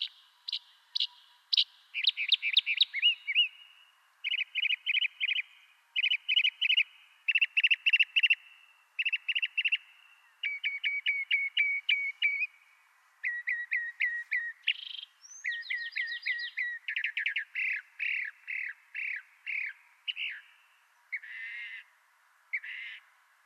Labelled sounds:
Northern Mockingbird (Mimus polyglottos)
- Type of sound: song